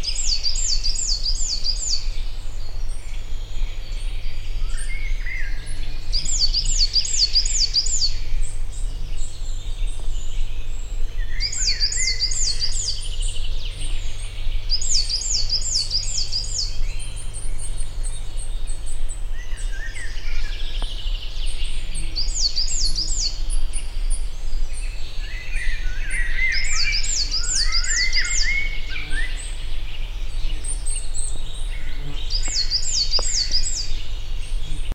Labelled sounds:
Coal Tit (Periparus ater)
- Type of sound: song